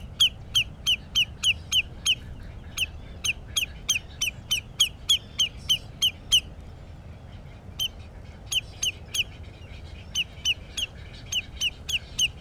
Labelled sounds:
Lesser Yellowlegs (Tringa flavipes)
- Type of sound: alarm call